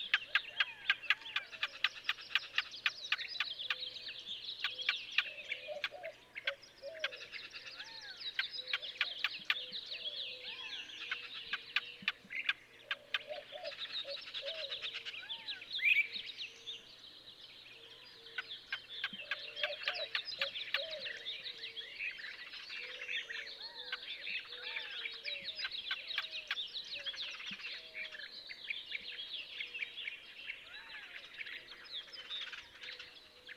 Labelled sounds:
Cactus Wren (Campylorhynchus brunneicapillus)
- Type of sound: call